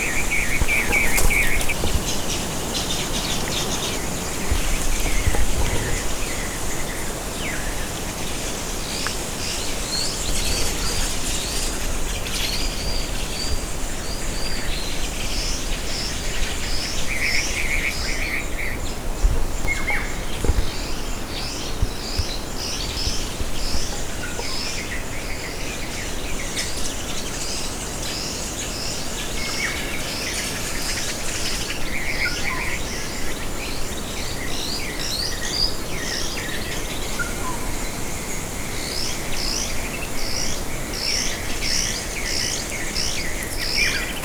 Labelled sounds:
Clarke's Weaver (Ploceus golandi)
- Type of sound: call